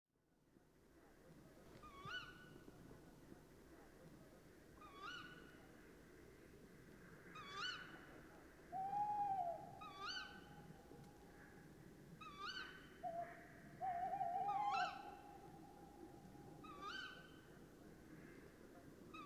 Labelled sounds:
Tawny Owl (Strix aluco)
- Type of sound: call, song
- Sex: female, male
- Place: Ryholm, Västergötland, Sweden
- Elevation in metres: 90
- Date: 2016-04-01 20:59